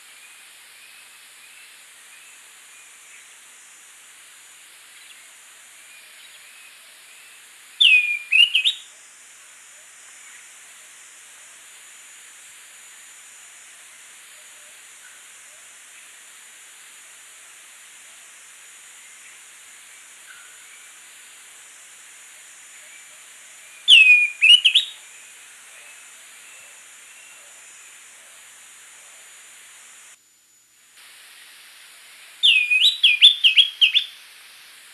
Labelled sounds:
Greenish Schiffornis (Schiffornis virescens)
- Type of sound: song